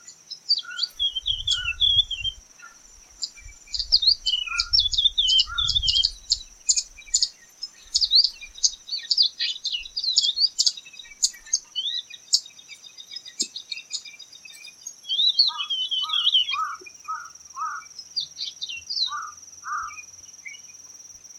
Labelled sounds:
Jerdon's Babbler (Chrysomma altirostre)
- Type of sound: call, song
- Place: Roing grassland, Arunachal Pradesh, India
- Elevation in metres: 170
- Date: 2019-11-19 07:29